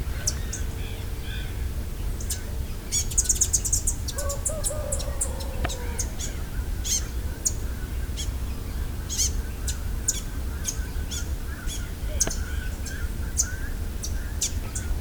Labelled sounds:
Guira Tanager (Hemithraupis guira)
- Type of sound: call, song
- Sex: female, male
- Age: adult
- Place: Sede campestre da ADUFG, Hidrolândia, Goiás, Brazil
- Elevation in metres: 750
- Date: 2023-06-30 7:05
- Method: in the hand